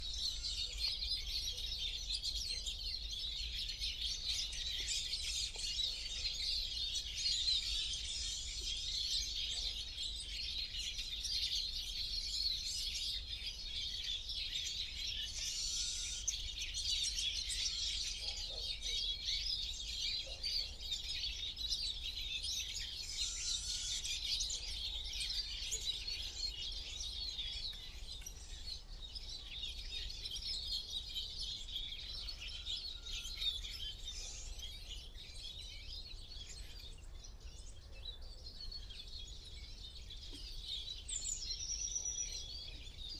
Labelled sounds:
Eurasian Siskin (Spinus spinus)
- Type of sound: call
- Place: Oder-Spree (near Storkow (Mark)), Brandenburg, Germany
- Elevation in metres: 40
- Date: 2020-01-20 08:43
- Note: calls from a flock